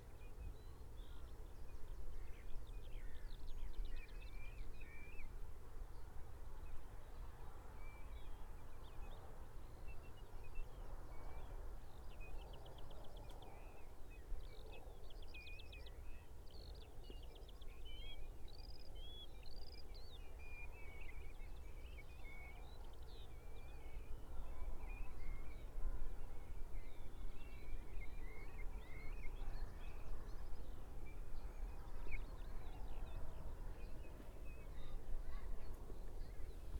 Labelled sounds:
European Golden Plover (Pluvialis apricaria)